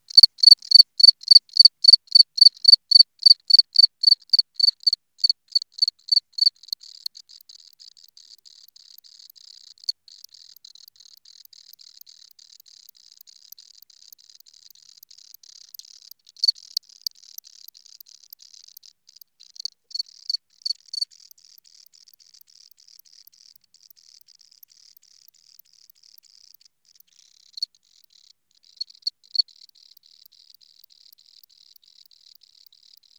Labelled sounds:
Two-spotted Cricket (Gryllus bimaculatus)
- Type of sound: courtship song